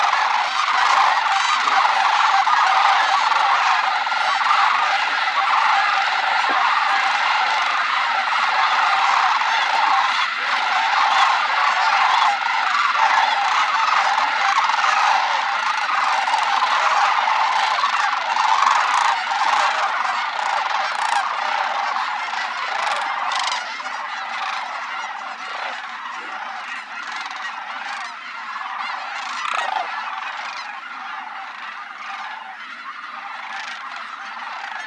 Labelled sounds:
Sandhill Crane (Antigone canadensis)
- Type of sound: call
- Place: Othello, Grant County, Washington, United States
- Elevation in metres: 220
- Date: 2019-04-12 07:30
- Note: HUGE mixed flock of Sandhill Cranes, Cackling Geese, Tundra Swans, Snow Geese (thousands of each and a single White Fronted Goose) in a field of corn stubble